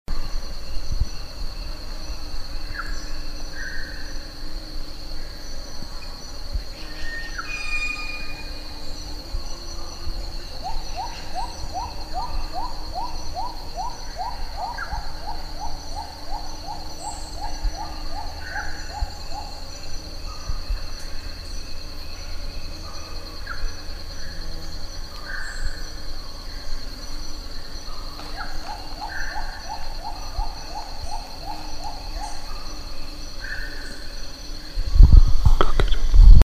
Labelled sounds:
Amboyna Cuckoo-Dove (Macropygia amboinensis)
- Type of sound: song
- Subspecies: amboinensis
- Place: Seram, Indonesia